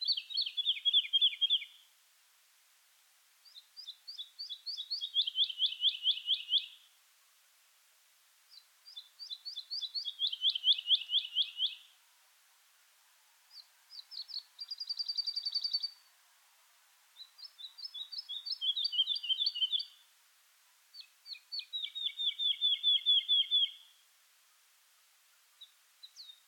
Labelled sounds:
Woodlark (Lullula arborea)
- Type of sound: song